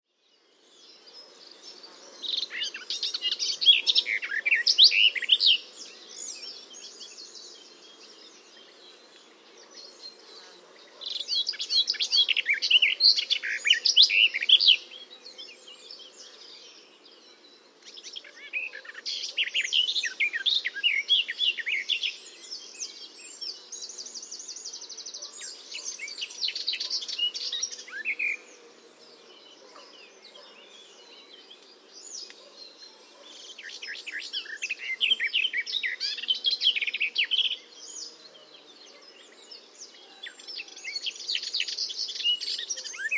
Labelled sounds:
Garden Warbler (Sylvia borin)
- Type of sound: song
- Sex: male
- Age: adult
- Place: Embalse da Fervenza, Brandomil, Zas, Galicia, Spain
- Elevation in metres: 280
- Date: 2023-06-11 11:00